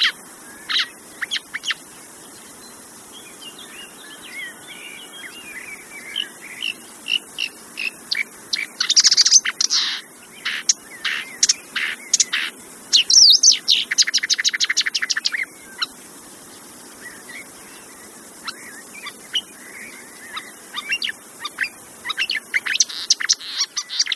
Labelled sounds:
Marsh Warbler (Acrocephalus palustris)
- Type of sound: song